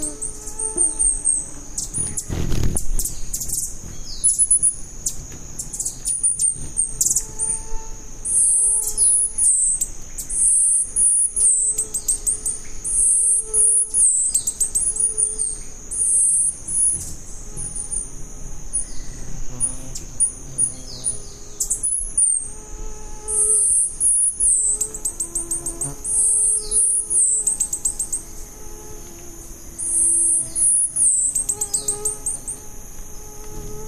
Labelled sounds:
Ecuadorian Piedtail (Phlogophilus hemileucurus)
- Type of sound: song